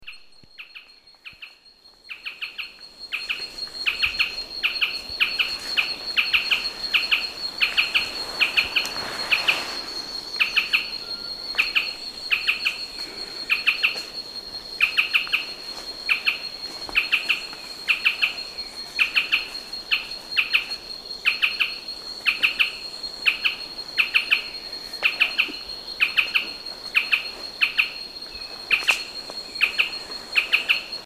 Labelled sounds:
White-crowned Tapaculo (Scytalopus atratus)
- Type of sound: song
- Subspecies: atratus
- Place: Affluentes, Peru
- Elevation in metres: 1418
- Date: 2009-07-05 7:00